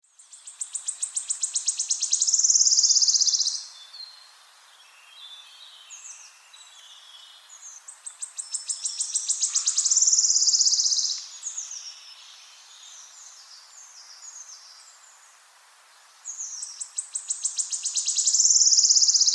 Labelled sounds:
Wood Warbler (Phylloscopus sibilatrix)
- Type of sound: call, song
- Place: Heiligenberganlage, Heidelberg, Germany
- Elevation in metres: 400
- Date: 2023-05-02 10:08